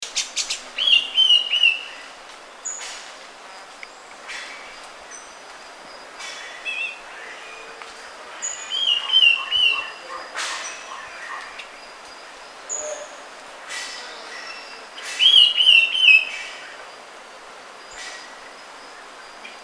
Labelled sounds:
Red-crowned Ant Tanager (Habia rubica)
- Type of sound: song
- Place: La Bajada, San Blas, Nayarit, Mexico
- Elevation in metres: 280
- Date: 2015-04-08 09:33